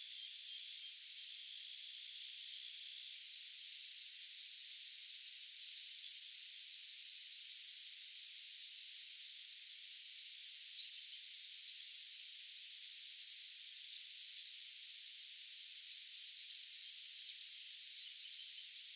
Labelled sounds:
Blue-necked Tanager (Stilpnia cyanicollis)